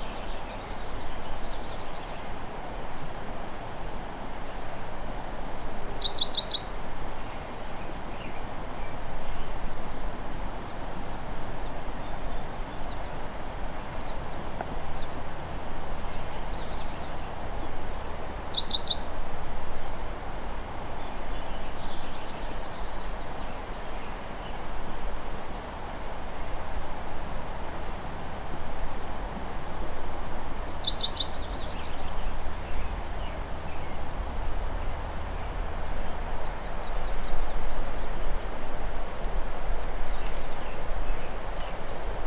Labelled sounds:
MacGillivray's Warbler (Geothlypis tolmiei)
- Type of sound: song